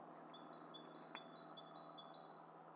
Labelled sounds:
Great Tit (Parus major)
- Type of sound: alarm call
- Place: Verrone, Biella, Piedmont, Italy
- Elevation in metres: 260
- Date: 2014-03-12 07:30